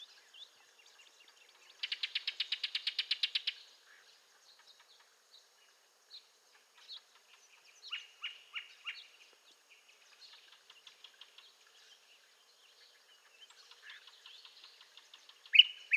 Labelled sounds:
Yellow-breasted Chat (Icteria virens)
- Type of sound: song